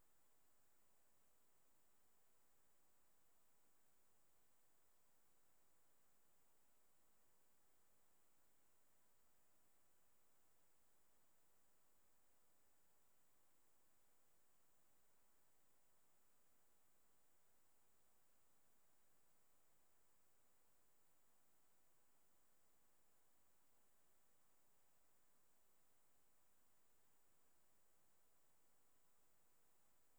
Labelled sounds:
Stal's Saddle Bush-cricket (Lluciapomaresius stalii)
- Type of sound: calling song
- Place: (Castilla y León: Avila) Pozos de Valde(h)ascas 16 july 2019 loc 2, Spain
- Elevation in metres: 1585
- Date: 2019-07-17 06:31